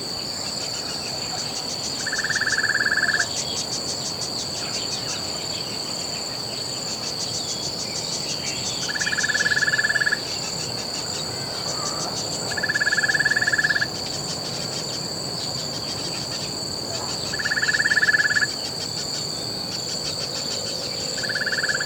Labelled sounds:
Grey-capped Warbler (Eminia lepida)
- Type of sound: song
- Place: West Kolwa (near Kisumu), Kisumu Central, Kisumu County, Kenya
- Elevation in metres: 1100
- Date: 2023-06-07 07:00